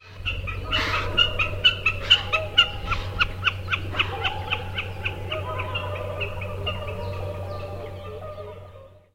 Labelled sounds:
Common Snipe (Gallinago gallinago)
- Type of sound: call
- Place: Keskisenlampi, Joutsa, Central Finland, Finland
- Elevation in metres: 100
- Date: 2009-04-29 07:00